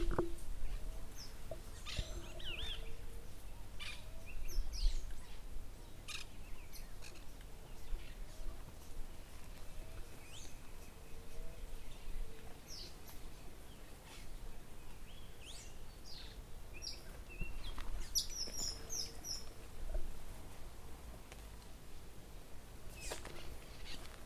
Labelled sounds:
Brown-throated Parakeet (Eupsittula pertinax)
- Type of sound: flight call
- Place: Distracción, La Guajira, Colombia
- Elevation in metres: 440
- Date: 2016-06-29 09:30
- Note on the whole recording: Several individuals on canopy of dry forest near a trail. Recording distance was 8 meters